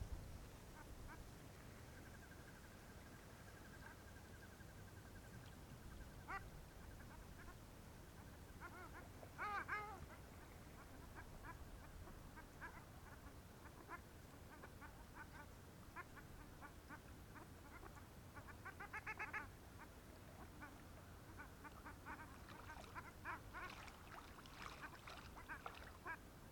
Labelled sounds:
Long-tailed Duck (Clangula hyemalis)
- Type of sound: call
- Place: Gdańsk, Gdańsk, Pomorskie, Poland
- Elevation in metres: 0
- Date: 2022-01-19 11:20
- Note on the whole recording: Large river mouth. Recorder Zoom H1n. No edit